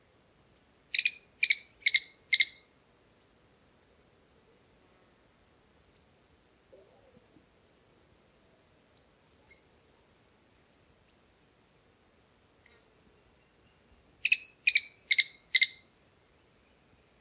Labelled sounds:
Eye-ringed Tody-Tyrant (Hemitriccus orbitatus)
- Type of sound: song
- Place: Parque Natural Municipal Atalaia, Macaé, Rio de Janeiro, Brazil
- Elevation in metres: 50
- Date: 2023-06-10 12:00